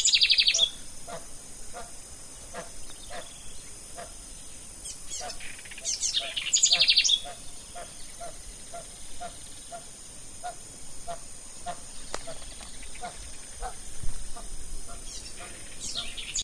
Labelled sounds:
Muscovy Duck (Cairina moschata)
- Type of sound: alarm call